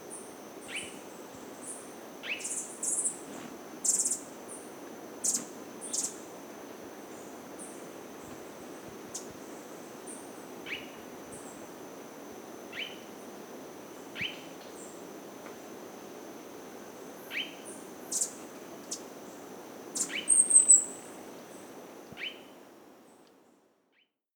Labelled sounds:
Ecuadorian Piedtail (Phlogophilus hemileucurus)
- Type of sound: flight call
- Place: Reserva Natural La Isla Escondida, Orito, Putumayo, Colombia
- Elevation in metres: 850
- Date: 2020-12-16 09:00